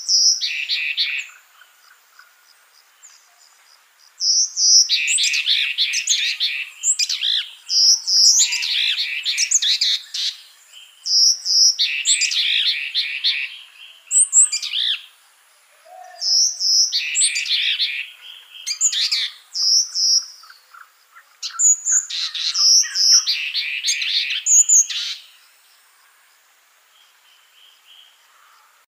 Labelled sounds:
White-bellied Tit (Melaniparus albiventris)
- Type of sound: song